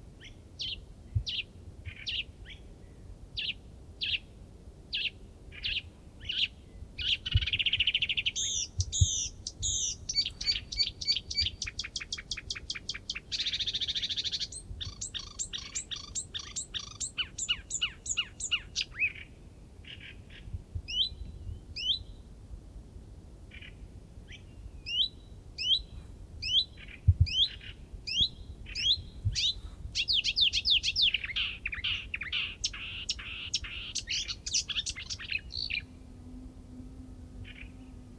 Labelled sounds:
Marsh Warbler (Acrocephalus palustris)
- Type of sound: song